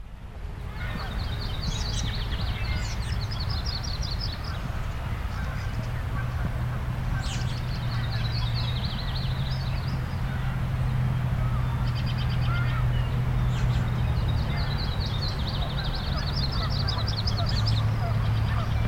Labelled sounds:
Myrtle Warbler (Setophaga coronata)
- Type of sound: song
- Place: Great Falls, Cascade County, Montana, United States
- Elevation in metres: 1000
- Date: 2016-04-22 11:12